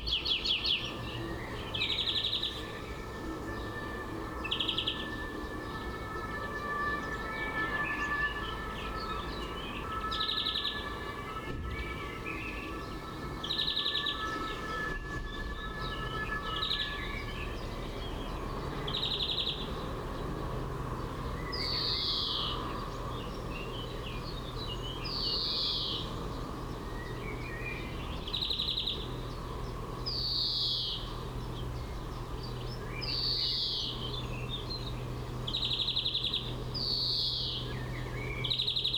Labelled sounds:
European Greenfinch (Chloris chloris)
- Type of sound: song